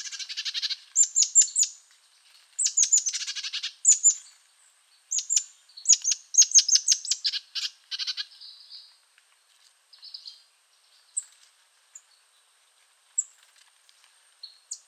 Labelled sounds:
Bridled Titmouse (Baeolophus wollweberi)